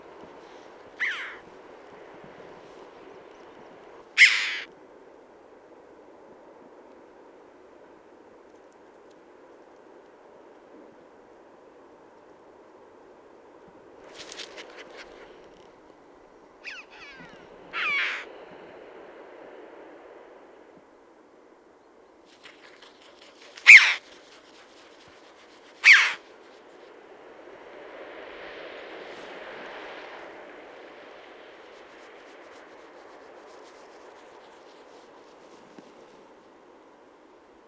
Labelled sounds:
Red-billed Chough (Pyrrhocorax pyrrhocorax)
- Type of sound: call, flight call
- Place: Ouessant, Finistère, Bretagne, France
- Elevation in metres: 30
- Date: 2018-11-02 17:00